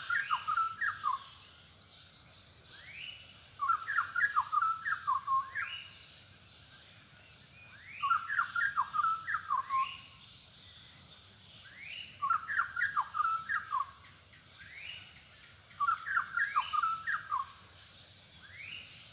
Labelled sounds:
Pied Butcherbird (Cracticus nigrogularis)
- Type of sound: dawn song